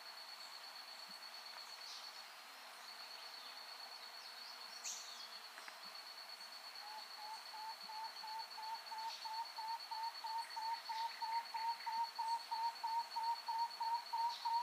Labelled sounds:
Spotted Bamboowren (Psilorhamphus guttatus)
- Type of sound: song